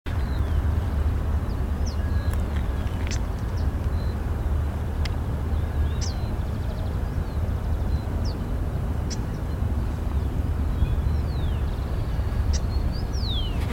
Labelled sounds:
Subtropical Doradito (Pseudocolopteryx acutipennis)
- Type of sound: song
- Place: humedal jaboque, bogota, Colombia
- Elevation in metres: 2500
- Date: 2011-10-16 08:00